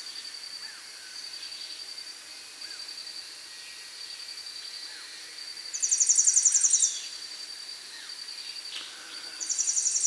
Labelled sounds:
Temminck's Seedeater (Sporophila falcirostris)
- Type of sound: song